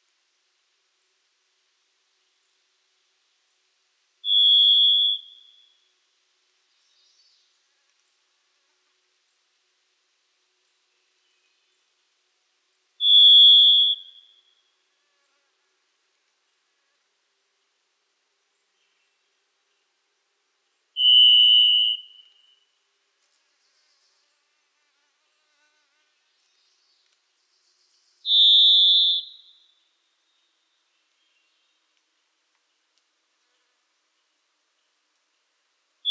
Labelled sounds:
Varied Thrush (Ixoreus naevius)
- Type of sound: song